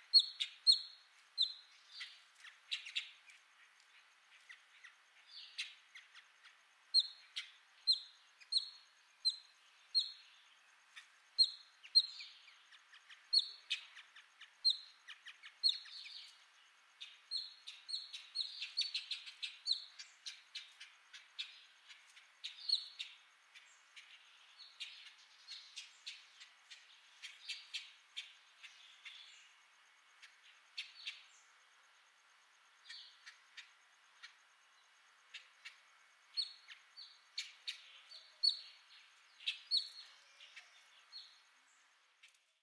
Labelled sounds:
Village Weaver (Ploceus cucullatus)
- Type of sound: call